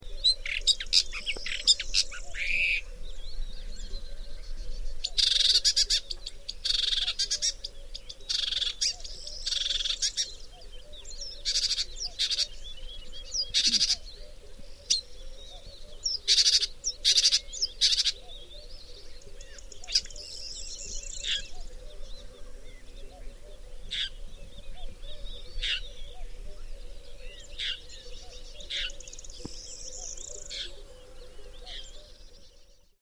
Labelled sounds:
Woodchat Shrike (Lanius senator)
- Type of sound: song
- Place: Nr Monroy, Extremadura, Spain
- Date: 2009-05-07 07:00
- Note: Featuring what sounds like Great Tit mimicry